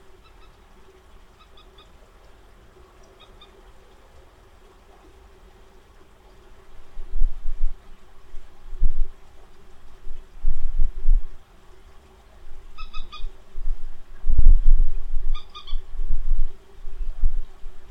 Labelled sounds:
Common Moorhen (Gallinula chloropus)
- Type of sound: nocturnal flight call
- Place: Solothurn, Solothurn, Solothurn, Switzerland
- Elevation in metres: 440
- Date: 2020-04-04 01:00